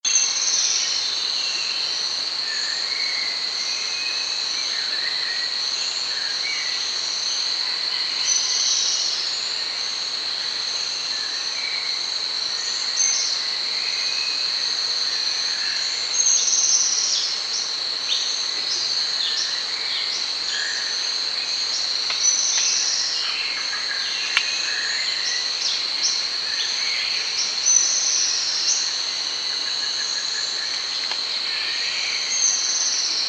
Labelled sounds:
Yellow-throated Woodland Warbler (Phylloscopus ruficapilla)
- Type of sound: call
- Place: Nyumbanitu, Udzungwa Mts, Iringa Region, Tanzania
- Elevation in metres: 1720
- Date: 1992-03-23 06:57